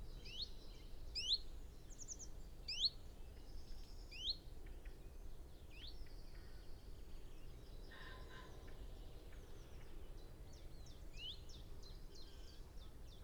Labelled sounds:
Common Chiffchaff (Phylloscopus collybita)
- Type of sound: call
- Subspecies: collybita
- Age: adult
- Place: Ryedale District (near East Lutton), North Yorkshire, England, United Kingdom
- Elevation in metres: 100
- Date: 2022-04-21 07:39
- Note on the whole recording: Chiffchaff call ... not edited ... background noise